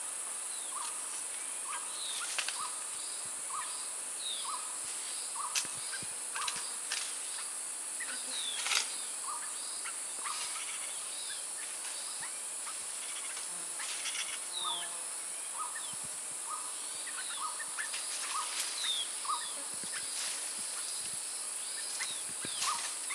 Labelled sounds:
Coral-billed Scimitar Babbler (Pomatorhinus ferruginosus)
- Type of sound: call
- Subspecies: albogularis
- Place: Tambon Khlong Nam Lai, Amphoe Khlong Lan, Chang Wat Kamphaeng Phet, Thailand
- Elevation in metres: 1250
- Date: 2014-03-06 16:00